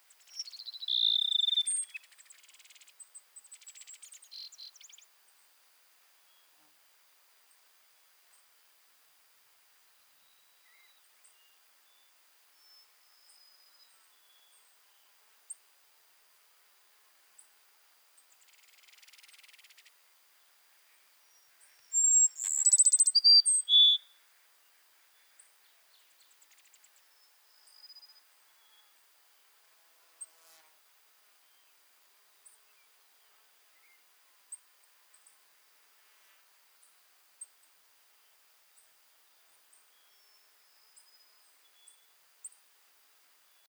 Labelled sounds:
Cassin's Sparrow (Peucaea cassinii)
- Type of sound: song